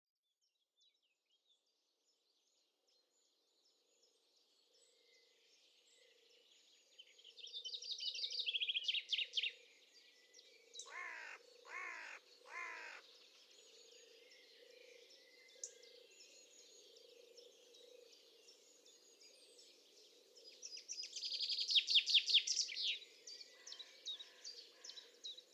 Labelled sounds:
Common Chaffinch (Fringilla coelebs)
- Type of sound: song
- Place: Paimpont, la Roncière, France
- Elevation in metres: 180
- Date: 2023-06-18 07:42